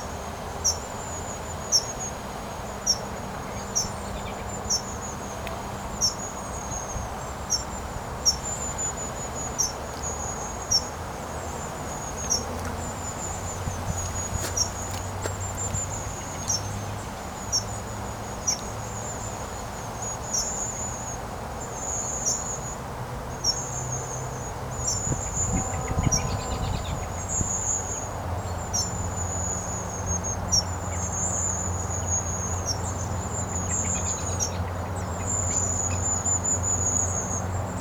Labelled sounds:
Dunnock (Prunella modularis)
- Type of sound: alarm call